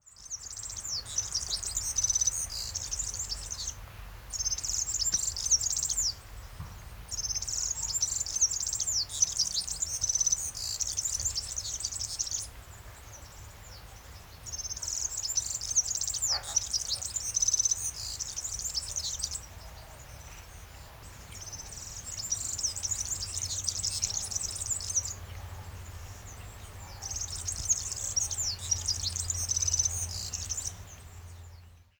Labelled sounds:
European Serin (Serinus serinus)
- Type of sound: song
- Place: Baix Llobregat (near Sant Boi de Llobregat), Barcelona, Catalunya, Spain
- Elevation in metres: 40
- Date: 2020-04-18 11:00